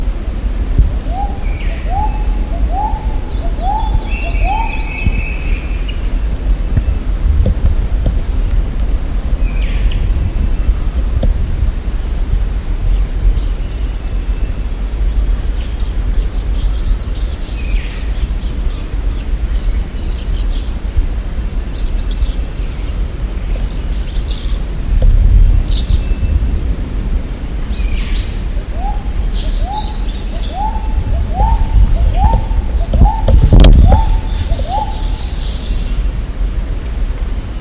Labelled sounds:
Sultan's Cuckoo-Dove (Macropygia doreya)
- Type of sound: song
- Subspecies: doreya
- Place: Mile 45, Freeport, Papua, Indonesia
- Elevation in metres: 500
- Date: 1997-02-06 07:30